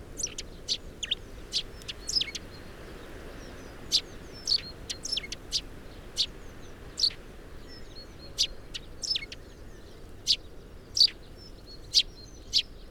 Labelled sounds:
Eurasian Tree Sparrow (Passer montanus)
- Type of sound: call